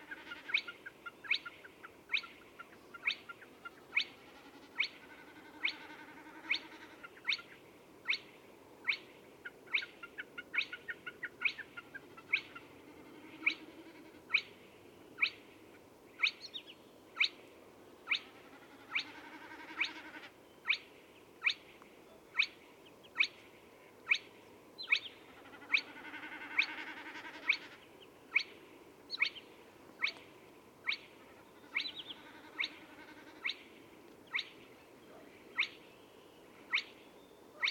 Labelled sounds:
Spotted Crake (Porzana porzana)
- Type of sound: song